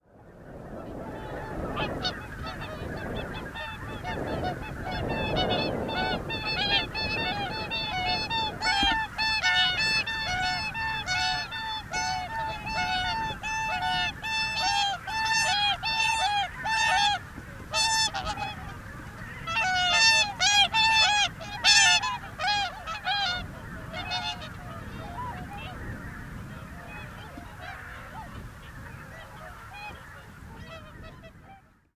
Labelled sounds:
Whooper Swan (Cygnus cygnus)
- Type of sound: alarm call, call, flight call
- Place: Comuna Valea Nucarilor, Județul Tulcea, Romania
- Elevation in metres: 20
- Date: 2019-11-27 15:30